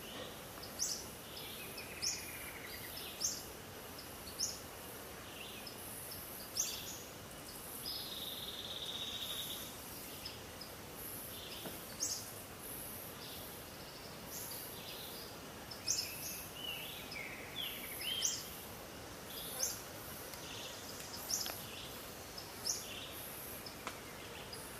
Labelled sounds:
Sao Paulo Tyrannulet (Phylloscartes paulista)
- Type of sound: song
- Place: PN Iguacu, Parana state, Brazil
- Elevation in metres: 220
- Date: 2023-11-21 10:40